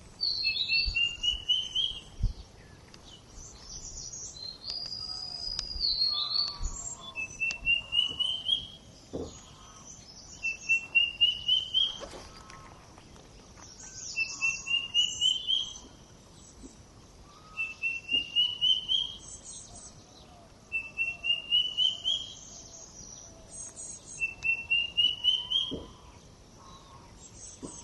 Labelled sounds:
Square-tailed Drongo-Cuckoo (Surniculus lugubris)
- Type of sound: call